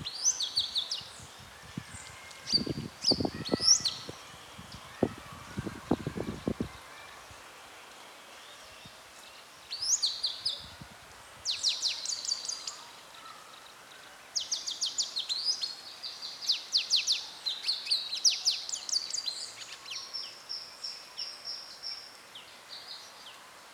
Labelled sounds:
African Pied Wagtail (Motacilla aguimp)
- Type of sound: song